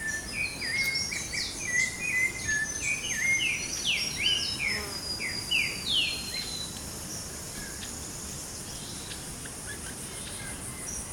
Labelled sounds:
Green-winged Saltator (Saltator similis)